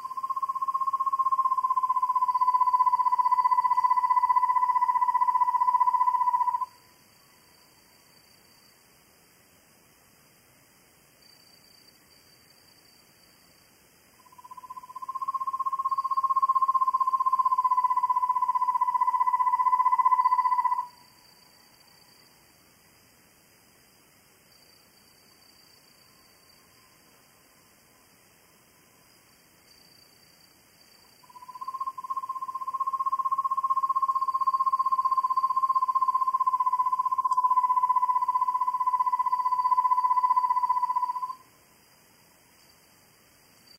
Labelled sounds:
Buff-fronted Owl (Aegolius harrisii)
- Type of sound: song